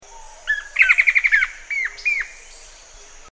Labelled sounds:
Blackish Antbird (Cercomacroides nigrescens)
- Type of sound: duet, song
- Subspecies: approximans
- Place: Porto Velho, Rondônia, Brazil
- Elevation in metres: 100
- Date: 2015-10-30 07:30